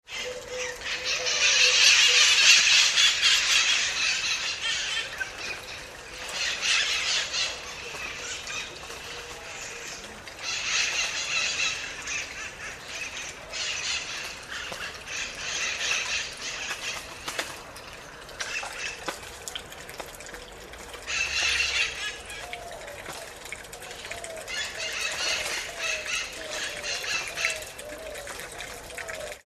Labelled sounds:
Red-masked Parakeet (Psittacara erythrogenys)
- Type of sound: flight call
- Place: Jardí Botànic de la Universitat de València, Comunidad Valenciana, Spain
- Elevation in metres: 20
- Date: 2019-06-21 19:26